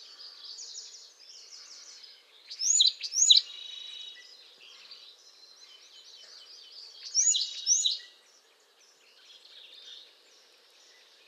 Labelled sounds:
Bewick's Wren (Thryomanes bewickii)
- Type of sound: song